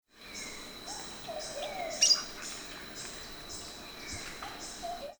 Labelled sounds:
Plain-winged Antwren (Myrmotherula behni)
- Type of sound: Call
- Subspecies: behni
- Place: Wildsumaco, 5km NW Guagua Sumaco, Napo, Ecuador
- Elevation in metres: 1450
- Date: 2011-02-14 7:20
- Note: In primary forest. Natural vocalization